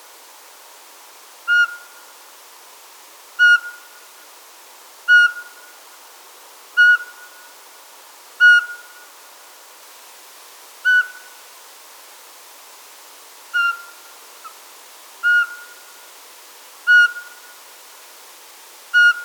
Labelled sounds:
Eurasian Pygmy Owl (Glaucidium passerinum)
- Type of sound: song